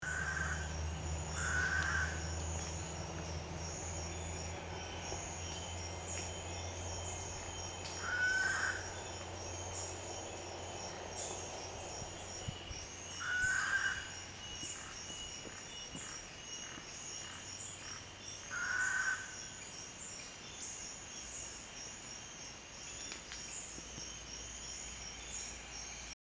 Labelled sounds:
Guianan Toucanet (Selenidera piperivora)
- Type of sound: call, song
- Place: La Escalera Road - Sierra de Imataca, Venezuela
- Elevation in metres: 850
- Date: 2014-04-09 07:30
- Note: bird calling at the cloud forest close to the Cock 0f the Rock trail